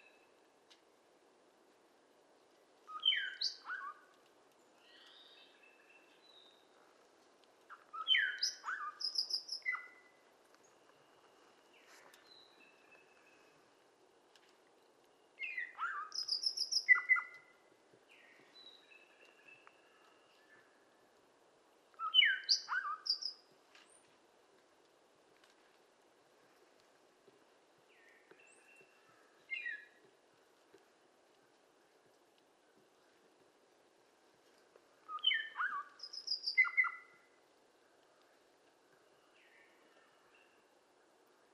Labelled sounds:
Blue Mockingbird (Melanotis caerulescens)